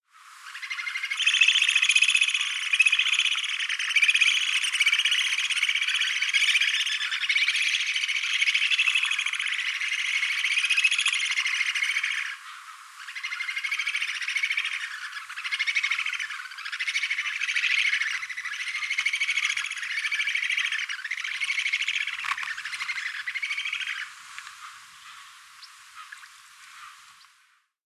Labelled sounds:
Purus Jacamar (Galbalcyrhynchus purusianus)
- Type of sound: ID certainty 100%. (Archiv. tape 544 side A track 117 seq. A)